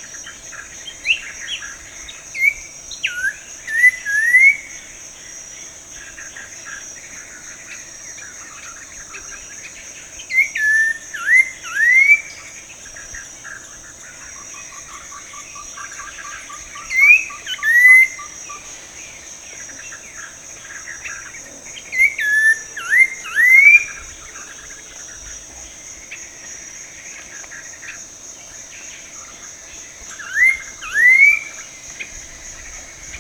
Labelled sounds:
Tanzanian Illadopsis (Illadopsis distans)
- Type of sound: song